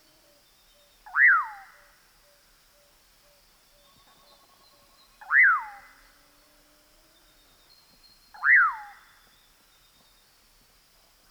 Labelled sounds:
Pauraque (Nyctidromus albicollis)